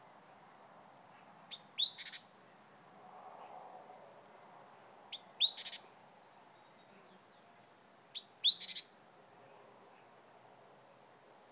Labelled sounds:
Great Tit (Parus major)
- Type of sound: call
- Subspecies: major
- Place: Sorbulak canal, Kazakhstan
- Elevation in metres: 620
- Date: 2022-06-14 09:10
- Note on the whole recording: Overall coloration as in the nominate ssp major. The same day saw also ssp bokharensis, but that was ca 30 km NNW from this place